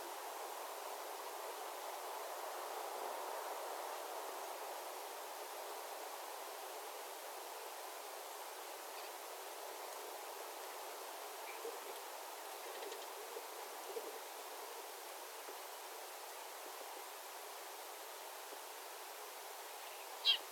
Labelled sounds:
Eurasian Tree Sparrow (Passer montanus)